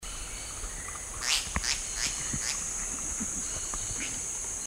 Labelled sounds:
Masked Tityra (Tityra semifasciata)
- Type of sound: flight call
- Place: Musacarucha, Loreto, Peru
- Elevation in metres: 150
- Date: 2013-06-05 09:00